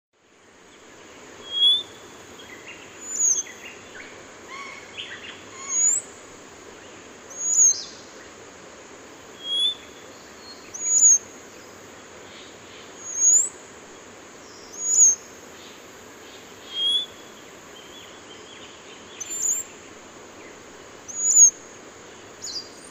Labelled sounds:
Polynesian Starling (Aplonis tabuensis)
- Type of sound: song
- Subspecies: brevirostris
- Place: Upolu, Vaisigano Valley, Afiamalu area, Western Samoa
- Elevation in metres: 700
- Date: 2012-07-18 08:31
- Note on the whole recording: Bird singingin top strata of secondary forest. Equipment used: Telinga pro7 Stereo Dat Mic, Sound Devices 702